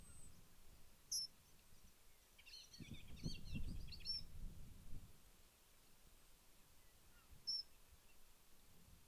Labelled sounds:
Dunnock (Prunella modularis)
- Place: Nose of Howth, County Dublin, Ireland
- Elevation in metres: 60
- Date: 2021-06-14 20:00
- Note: Feeding on ground in gap in ferns/gorse on coastal cliff. Low frequencies reduced and noise reduction applied